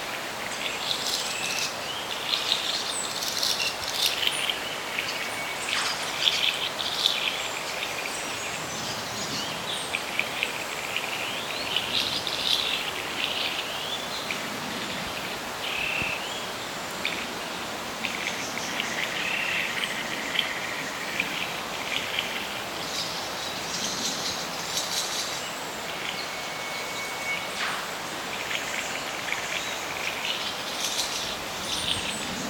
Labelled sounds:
Restless Flycatcher (Myiagra inquieta)
- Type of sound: flight call